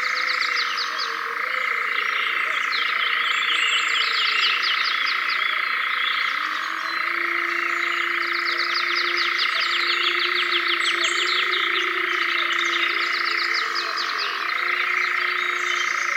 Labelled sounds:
European Nightjar (Caprimulgus europaeus)